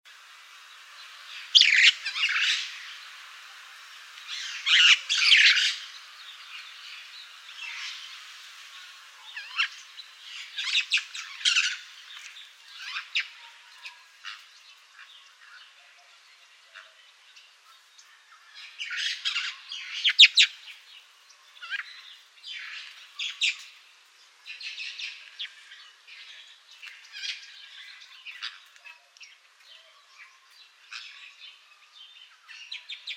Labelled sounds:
White-fronted Amazon (Amazona albifrons)
- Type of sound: call
- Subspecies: saltuensis
- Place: Alamos, Sonora, Mexico
- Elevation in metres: 300
- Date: 2016-03-19 16:49
- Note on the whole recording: part of flock of 60+ feeding in trees in residential yard; interval altered at 2:06